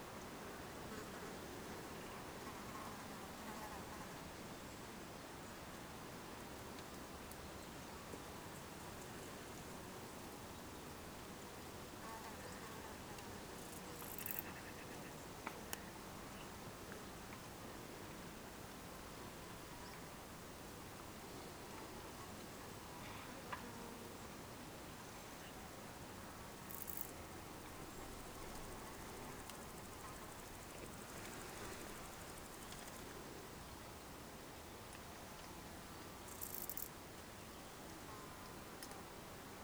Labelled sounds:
Apennine Saddle Bush-cricket (Ephippiger perforatus)
- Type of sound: calling song